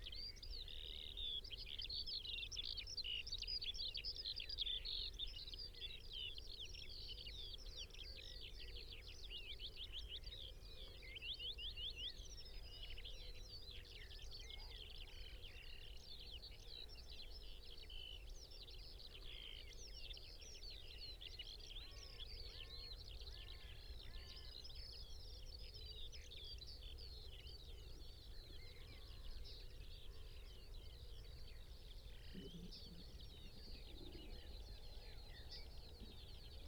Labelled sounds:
Eurasian Skylark (Alauda arvensis)
- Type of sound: song